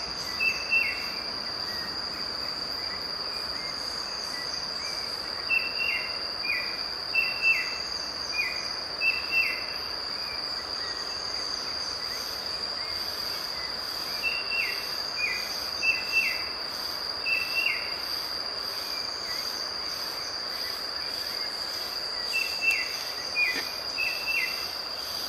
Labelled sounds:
Red-crowned Ant Tanager (Habia rubica)
- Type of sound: song